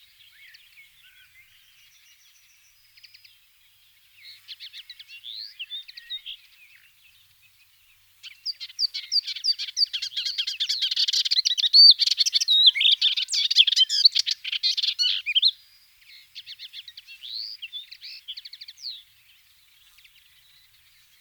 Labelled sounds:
Melodious Warbler (Hippolais polyglotta)
- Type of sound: song